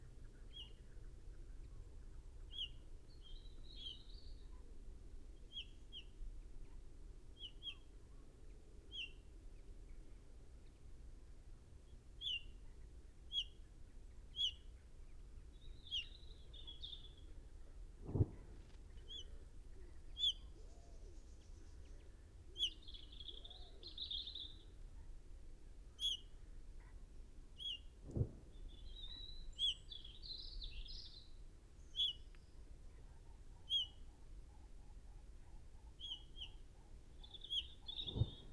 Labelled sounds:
Eurasian Bullfinch (Pyrrhula pyrrhula)
- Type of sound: call
- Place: Ryedale District (near West Lutton), North Yorkshire, England, United Kingdom
- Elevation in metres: 100
- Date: 2013-10-06 07:22
- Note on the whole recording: Bullfinch calls ... not filtered ... parabolic ... background noise